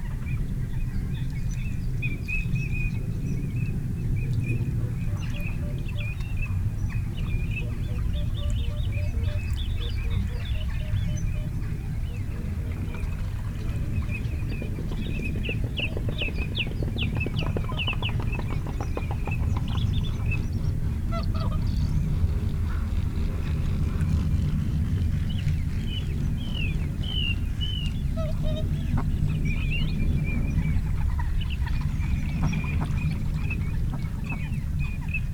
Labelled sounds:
Song Thrush (Turdus philomelos)
- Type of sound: song